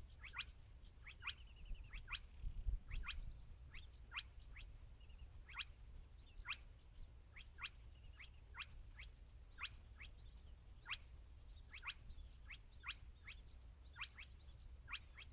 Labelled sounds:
Spotted Crake (Porzana porzana)
- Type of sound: song